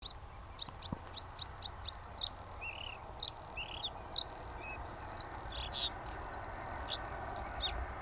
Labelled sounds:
Bluethroat (Luscinia svecica)
- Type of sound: song
- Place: Sharlyksky District, Orenburgskaya oblast, Russian Federation
- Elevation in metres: 170
- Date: 2014-04-27 04:30